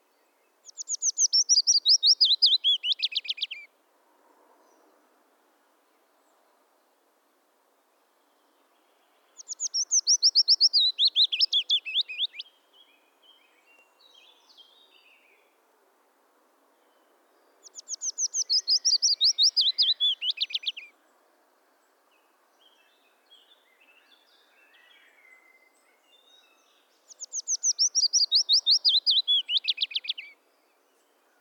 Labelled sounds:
Willow Warbler (Phylloscopus trochilus)
- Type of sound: song
- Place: Brucebo, Gotland, Sweden
- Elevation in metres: 0
- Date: 2015-05-25 05:31
- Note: Song from the top of a spruce in the forest